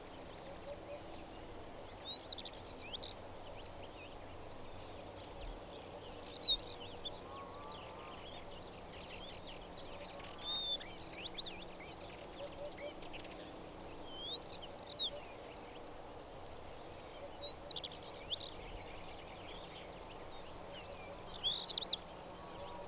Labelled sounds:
Spectacled Warbler (Curruca conspicillata)
- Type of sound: song